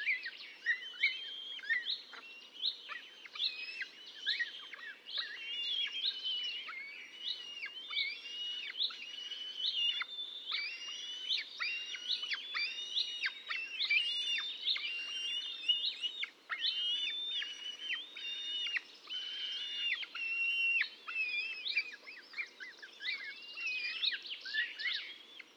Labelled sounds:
White-tailed Eagle (Haliaeetus albicilla)
- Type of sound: begging call